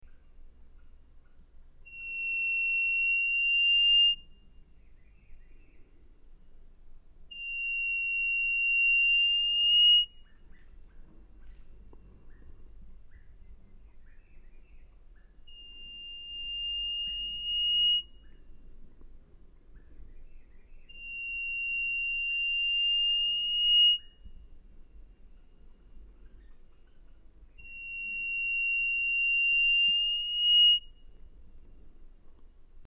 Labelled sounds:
Black-and-gold Cotinga (Lipaugus ater)
- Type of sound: song?
- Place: Agulhas-Negra Road, Itatiaia NP, RJ, Brazil
- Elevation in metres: 2000
- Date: 2010-09-02 15:41
- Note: Briliant! Walked Tres Picos trail day before, heard them in higher parts, tantalizingly close -none seen. THIS bird however was abour 20m away; could almost see its bill quivering if it would do that, what a bird!